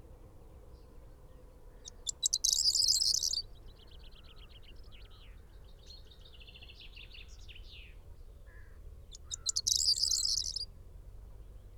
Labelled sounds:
Corn Bunting (Emberiza calandra)
- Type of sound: song